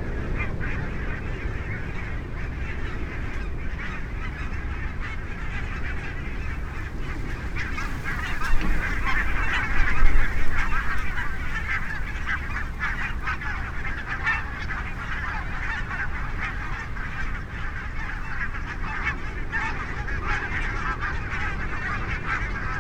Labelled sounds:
Barnacle Goose (Branta leucopsis)